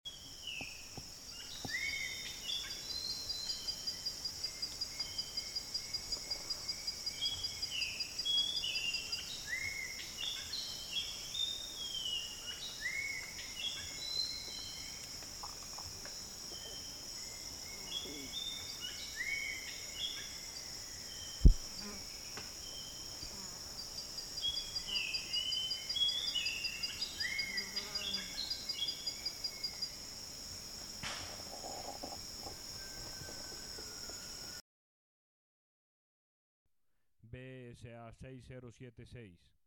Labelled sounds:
Epaulet Oriole (Icterus cayanensis)
- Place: PNN Chiribiquete, cunaré- Amú, Colombia
- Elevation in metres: 350
- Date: 2001-01-02